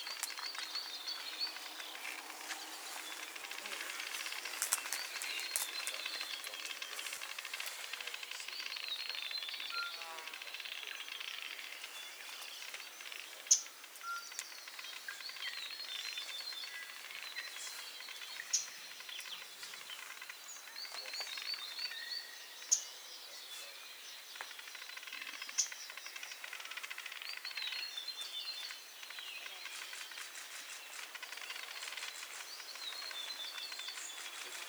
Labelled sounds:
New Zealand Fernbird (Poodytes punctatus)
- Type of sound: call